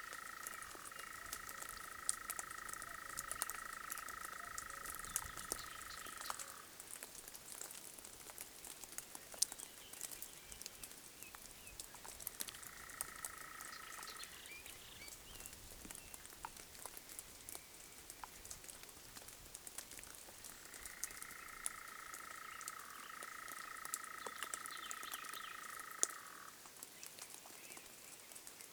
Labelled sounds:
European Nightjar (Caprimulgus europaeus)
- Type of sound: song